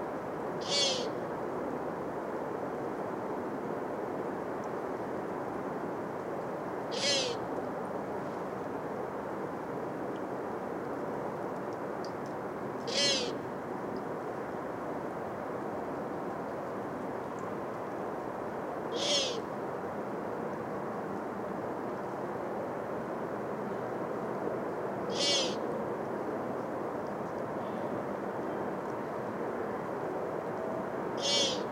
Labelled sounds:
Long-eared Owl (Asio otus)